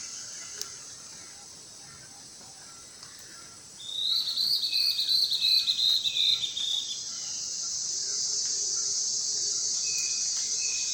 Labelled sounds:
Spotted Antbird (Hylophylax naevioides)
- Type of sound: song